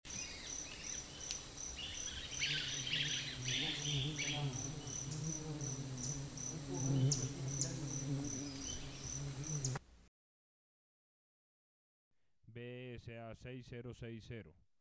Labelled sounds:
Yellow-throated Flycatcher (Conopias parvus)
- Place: PNN Chiribiquete, cunaré- Amú, Colombia
- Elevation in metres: 350
- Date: 2001-01-02